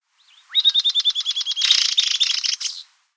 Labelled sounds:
Spectacled Weaver (Ploceus ocularis)
- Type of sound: call
- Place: Sibuya Private Reserve, Port Alfred, Western District, Eastern Cape, South Africa
- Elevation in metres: 40
- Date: 2017-06-26 09:30
- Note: Calling from a small tree